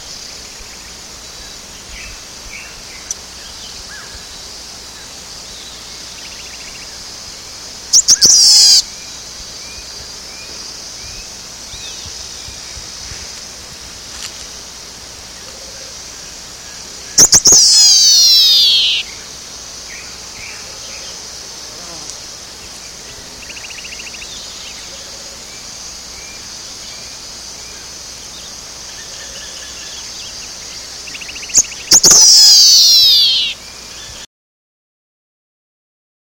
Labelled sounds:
Yellowish Pipit (Anthus lutescens)
- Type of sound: song